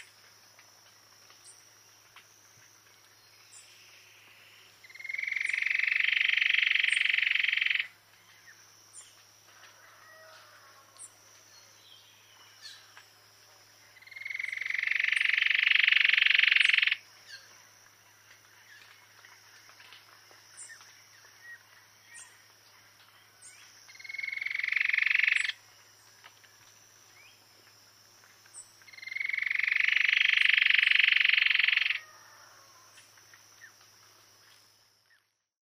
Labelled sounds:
Cherrie's Antwren (Myrmotherula cherriei)